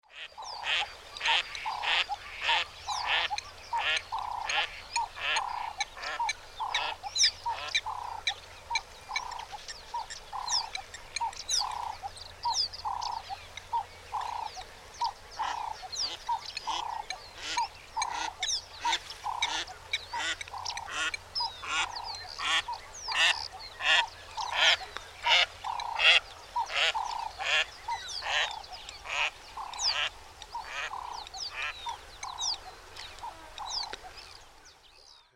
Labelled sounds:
Yellow-billed Duck (Anas undulata)
- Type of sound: call
- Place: Bushwillow Estate, Vaalkop Dam Nature Reserve, near Beestekraal, North West, South Africa
- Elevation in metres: 1000
- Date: 2015-10-18 06:00
- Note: Pair of Yellow-billed Ducks flushed from dam inlet. Flew past at low-level (2 m up), then circled back